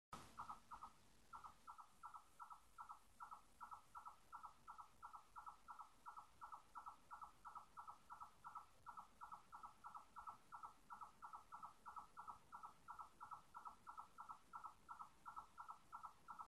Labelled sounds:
Red-necked Nightjar (Caprimulgus ruficollis)
- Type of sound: song
- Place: Mar Menor (near San Javier), Murcia, Región de Murcia, Spain
- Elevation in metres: 20
- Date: 2015-06-07 01:00